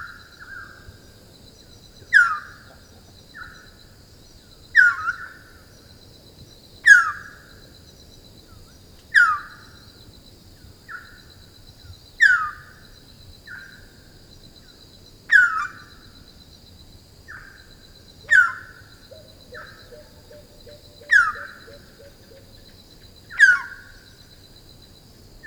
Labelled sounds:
Little Friarbird (Philemon citreogularis)
- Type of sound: call